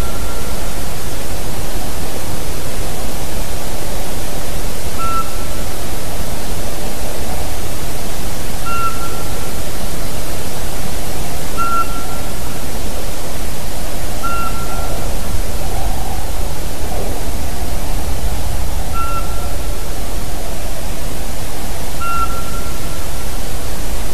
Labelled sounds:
Eurasian Pygmy Owl (Glaucidium passerinum)